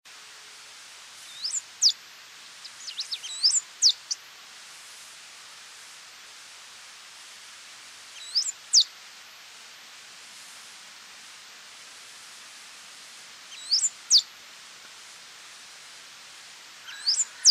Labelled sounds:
Pampa Finch (Embernagra platensis)
- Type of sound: duet, song
- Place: Cimento Rio Branco, Rio Branco do Sul, Paraná, Brazil
- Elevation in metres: 1020
- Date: 1995-02-19 10:00
- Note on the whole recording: DCB 064-11